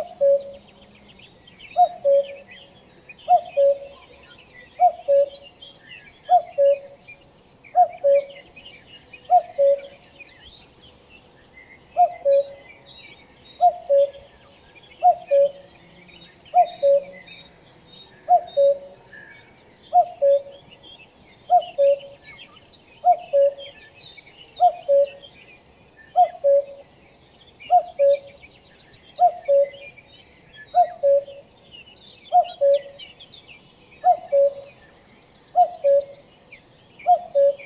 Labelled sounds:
Common Cuckoo (Cuculus canorus)
- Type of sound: song